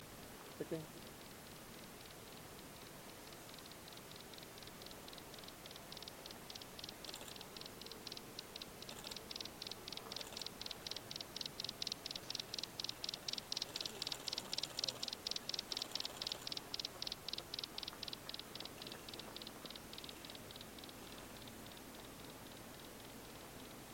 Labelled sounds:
Oriental Plover (Charadrius veredus)
- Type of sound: call, flight call
- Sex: male
- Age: adult
- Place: Bulgan, Ömnögovi, Mongolia
- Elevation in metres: 1400
- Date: 2017-05-22 05:00